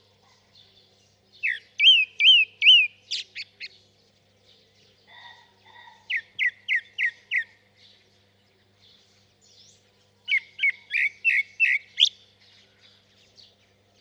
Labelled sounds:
Grey-backed Thrush (Turdus hortulorum)
- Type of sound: song